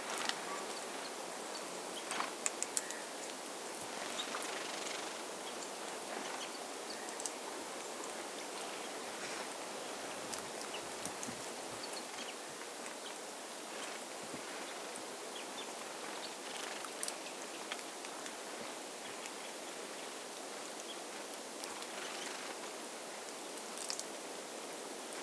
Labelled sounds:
Red Crossbill (Loxia curvirostra)